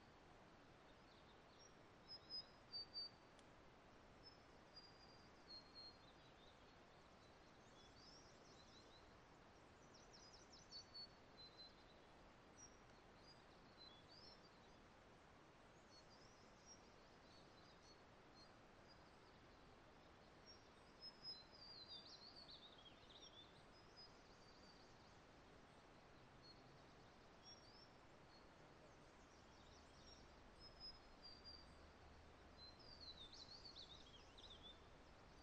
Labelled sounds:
Large-billed Leaf Warbler (Phylloscopus magnirostris)
- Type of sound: song